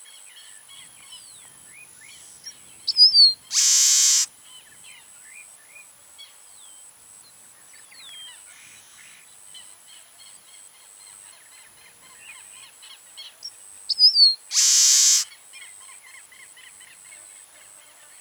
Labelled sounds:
Red-breasted Blackbird (Leistes militaris)
- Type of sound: song